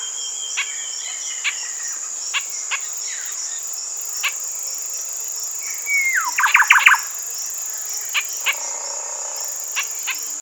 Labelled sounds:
Cabanis's Spinetail (Synallaxis cabanisi)
- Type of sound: song?